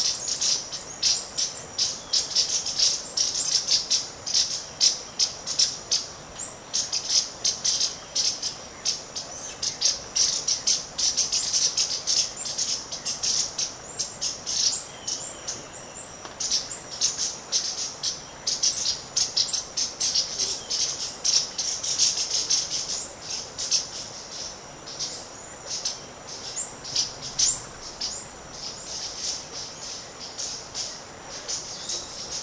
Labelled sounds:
Dusky-faced Tanager (Mitrospingus cassinii)
- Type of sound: call